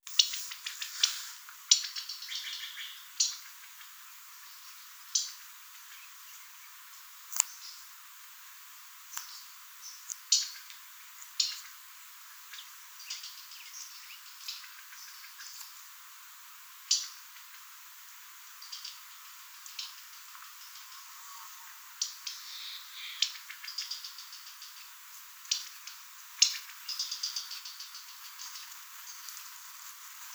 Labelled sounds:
California Quail (Callipepla californica)
- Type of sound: alarm call, call, song
- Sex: male, uncertain
- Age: adult
- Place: Myrtle Point, Coos County, Oregon, United States
- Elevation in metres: 110
- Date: 2021-05-10 12:41